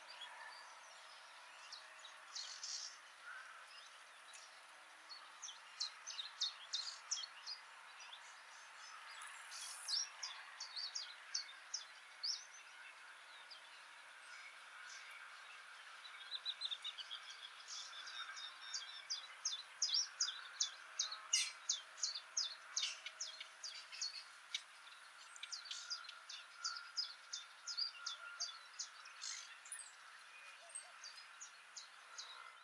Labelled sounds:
Common Chiffchaff (Phylloscopus collybita)